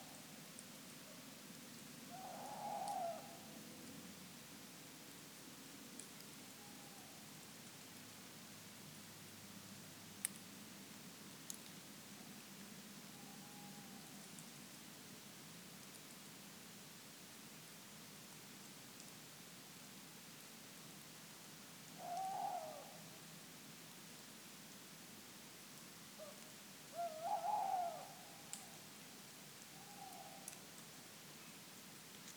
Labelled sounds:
Tawny Owl (Strix aluco)
- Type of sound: song